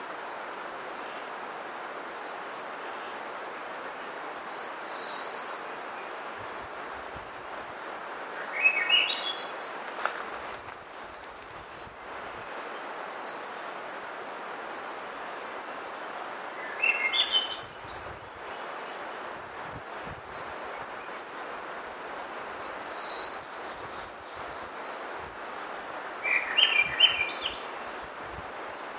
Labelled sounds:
Swainson's Thrush (Catharus ustulatus)
- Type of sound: song